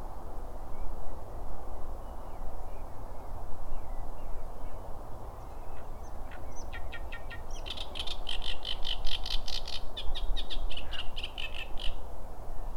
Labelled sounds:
Great Reed Warbler (Acrocephalus arundinaceus)
- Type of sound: song